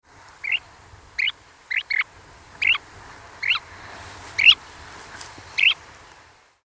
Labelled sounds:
Long-toed Stint (Calidris subminuta)
- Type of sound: alarm call
- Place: Beringovsky Coast, Anadyrsky District, Chukotskiy, Russian Federation
- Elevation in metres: 20
- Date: 2019-07-01 10:30
- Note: Breeding, with chicks. One is flying, circling using the "Song Lark" like alarm call, while the other adult in the grass alarms with a Dunlin-like wued-wued-wued warning call. Strong wind